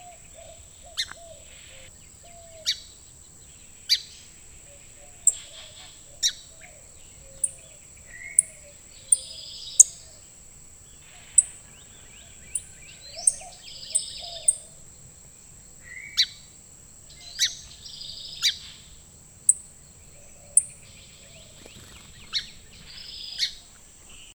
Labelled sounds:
Song Sparrow (Melospiza melodia)
- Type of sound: call